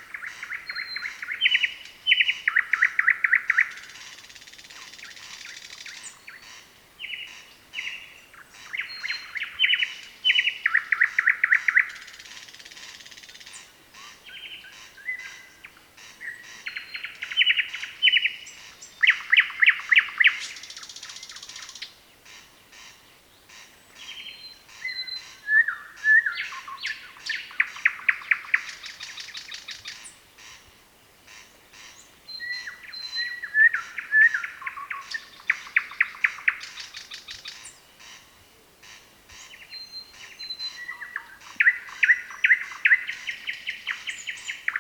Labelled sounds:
Thrush Nightingale (Luscinia luscinia)
- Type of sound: song